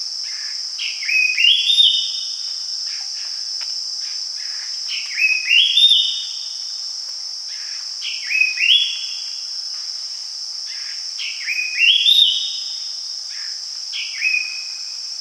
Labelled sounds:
White-chested Babbler (Pellorneum rostratum)
- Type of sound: song